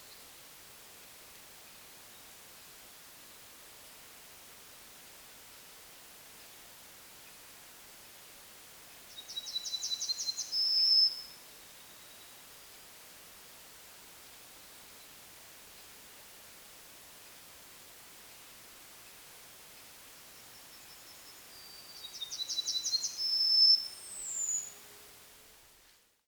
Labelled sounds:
Yellowhammer (Emberiza citrinella)
- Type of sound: song